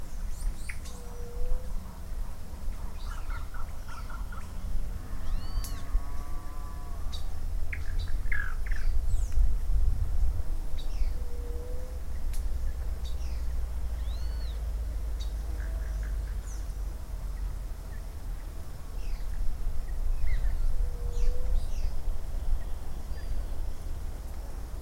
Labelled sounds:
Slaty-headed Tody-Flycatcher (Poecilotriccus sylvia)
- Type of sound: song
- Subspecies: schulzi
- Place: Campos de Bragança, Para, Brazil
- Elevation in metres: 10
- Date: 2013-10-07 08:00
- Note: secondary forest and scrub